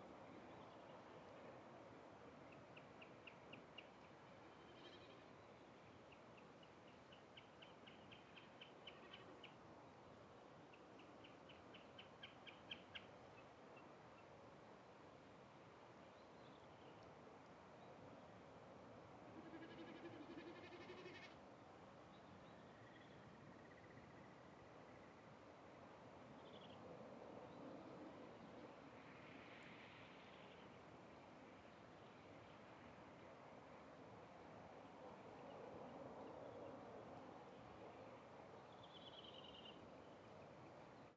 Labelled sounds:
Common Snipe (Gallinago gallinago)
- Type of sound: Flight courtship